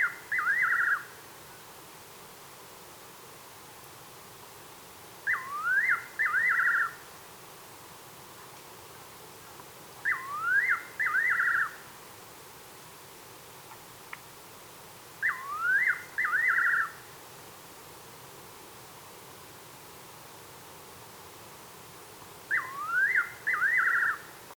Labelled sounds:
Fiery-necked Nightjar (Caprimulgus pectoralis)
- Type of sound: song